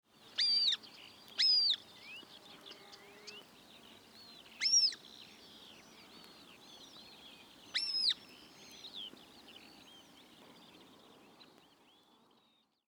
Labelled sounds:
Montagu's Harrier (Circus pygargus)
- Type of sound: begging call, hatchling or nestling
- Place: Öland, Sweden
- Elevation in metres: 30
- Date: 2019-07-14 04:26